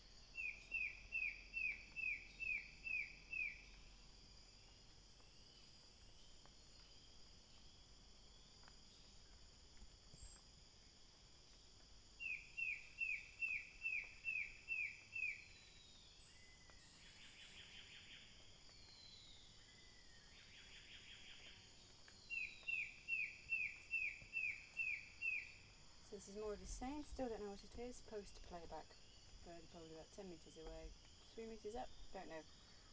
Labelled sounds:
Black-headed Antbird (Percnostola rufifrons)
- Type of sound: song